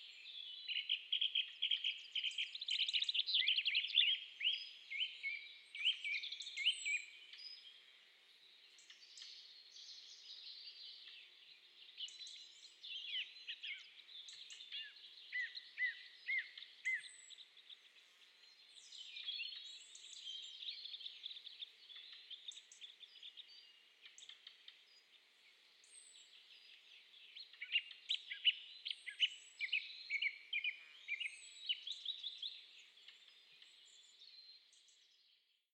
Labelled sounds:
Ring Ouzel (Turdus torquatus)
- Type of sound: song